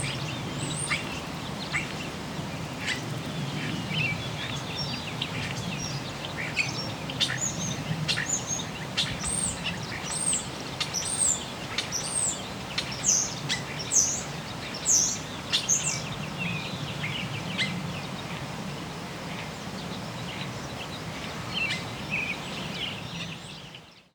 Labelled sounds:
Common Starling (Sturnus vulgaris)